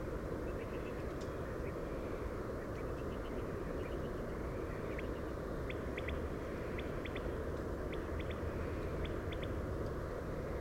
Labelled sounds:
Common Quail (Coturnix coturnix)
- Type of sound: nocturnal flight call
- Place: Saint-Junien, Haute-Vienne, Nouvelle-Aquitaine, France
- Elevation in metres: 220
- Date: 2022-06-10 04:43